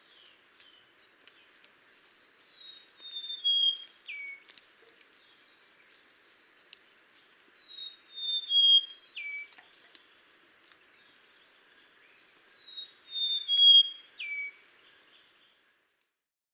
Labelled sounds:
Brown Scrub Robin (Cercotrichas signata)
- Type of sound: song